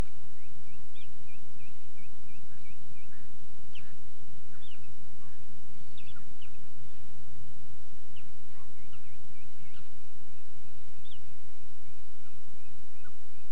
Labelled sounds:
Little Ringed Plover (Charadrius dubius)
- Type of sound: nocturnal flight call
- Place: Carne, Wexford, County Wexford, Ireland
- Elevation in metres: 0
- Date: 2022-07-26 05:00